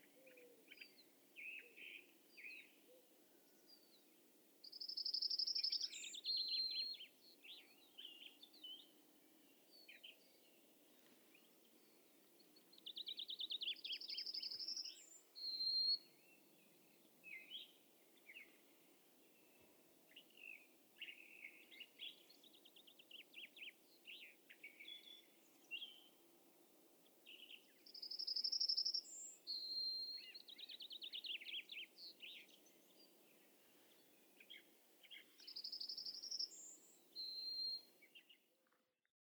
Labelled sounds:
Yellowhammer (Emberiza citrinella)
- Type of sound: song